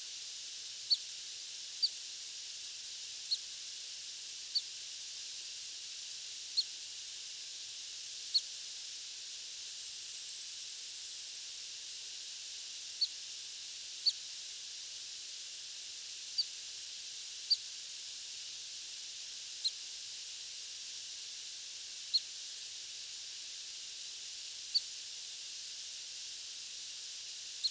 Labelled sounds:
Black Phoebe (Sayornis nigricans)
- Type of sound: call